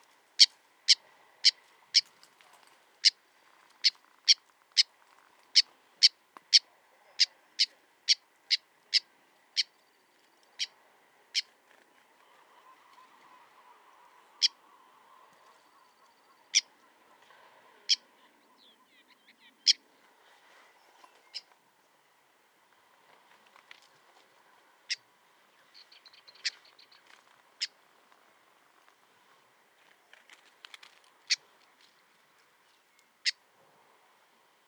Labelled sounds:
Marmora's Warbler (Curruca sarda)
- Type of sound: call